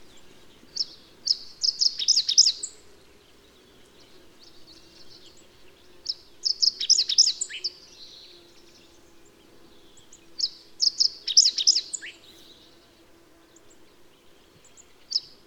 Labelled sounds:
Rock Bunting (Emberiza cia)
- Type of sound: song
- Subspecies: par
- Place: Blagadarnoe, Kazakhstan
- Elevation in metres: 1078
- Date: 2011-05-24 06:50